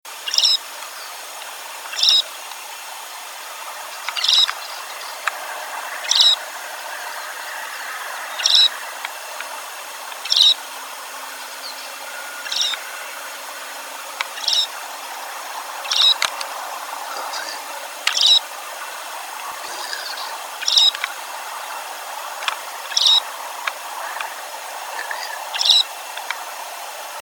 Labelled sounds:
Great Grey Shrike (Lanius excubitor)
- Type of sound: song
- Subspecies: koenigi
- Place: Barranco de la Torre, Fuerteventura, Spain
- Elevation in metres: 40
- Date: 2008-03-03 06:30